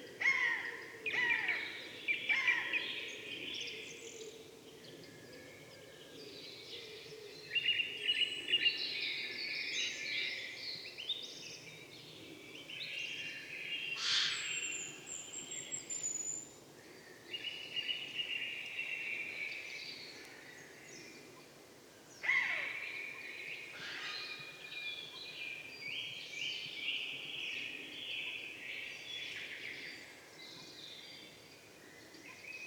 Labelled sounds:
Hazel Grouse (Tetrastes bonasia)
- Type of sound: song